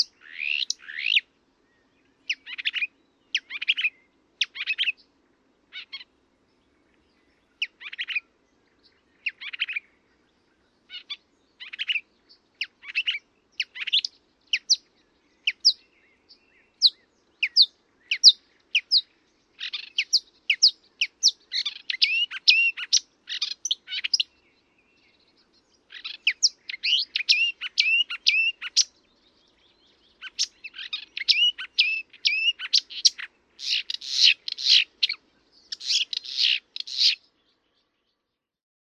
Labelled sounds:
Marsh Warbler (Acrocephalus palustris)
- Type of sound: song